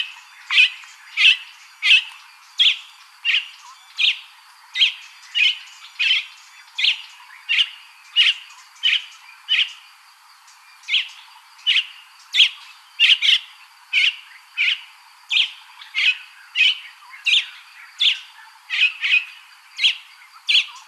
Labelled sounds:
Violet-backed Starling (Cinnyricinclus leucogaster)
- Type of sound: dawn song, song,male
- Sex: male
- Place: Kigwembimbi, Kilolo Dist., Iringa Reg., : TANZANIA, Tanzania
- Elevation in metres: 1600
- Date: 2016-11-09 06:00
- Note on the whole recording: Bird singing typical late-dry season territorial song very early in the morning. Perched in Commiphora tree 20 m away